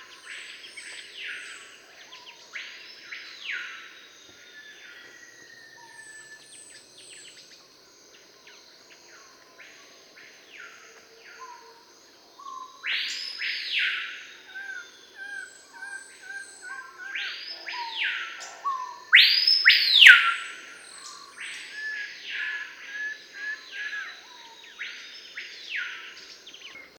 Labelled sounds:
Plain-winged Antshrike (Thamnophilus schistaceus)
- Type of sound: song